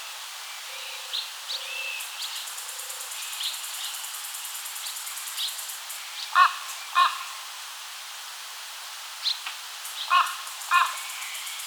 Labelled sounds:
Red-rumped Swallow (Cecropis daurica)